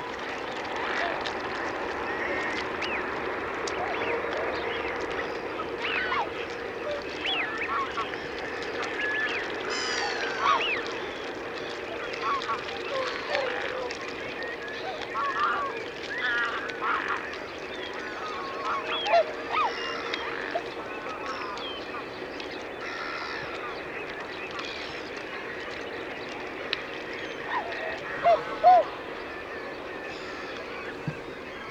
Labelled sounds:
Tundra Swan (Cygnus columbianus)
- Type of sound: call